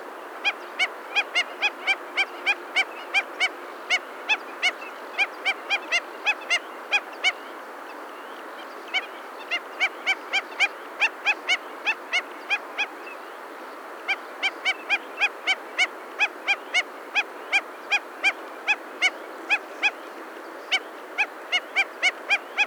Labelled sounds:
Black-necked Stilt (Himantopus mexicanus)